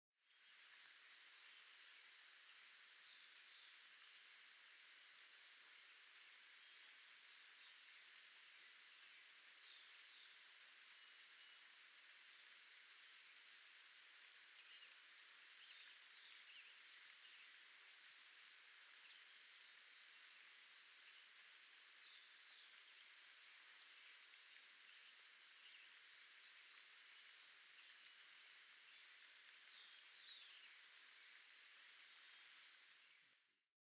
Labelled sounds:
Chestnut-capped Brushfinch (Arremon brunneinucha)
- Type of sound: song
- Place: Sendero los Quetzales (Cerro Punta side), Panama
- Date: 2015-03-03 05:30